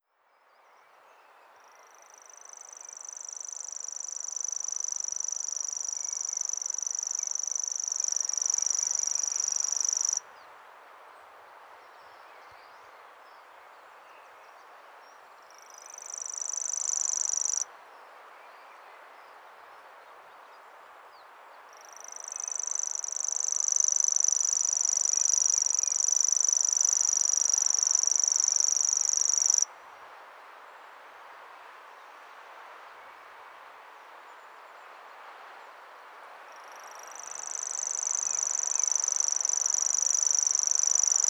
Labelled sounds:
Common Grasshopper Warbler (Locustella naevia)
- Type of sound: song
- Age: adult
- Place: Comarca Vaqueira (near Ferroy), Asturias, Principado de Asturias, Spain
- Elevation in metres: 850
- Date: 2023-04-25 7:20
- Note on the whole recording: Observed while singing from a Ulex sp